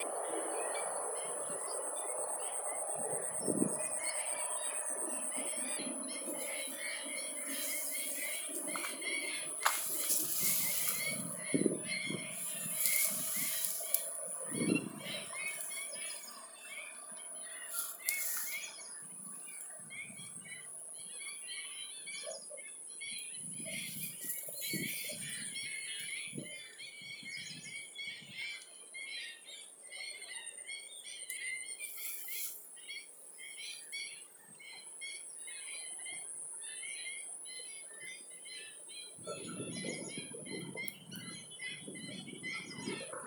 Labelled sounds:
Black-winged Stilt (Himantopus himantopus)
- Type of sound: call
- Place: Bhandup Pumping Stn., Mumbai Suburban, Maharashtra, India
- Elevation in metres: 0
- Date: 2020-10-17 09:30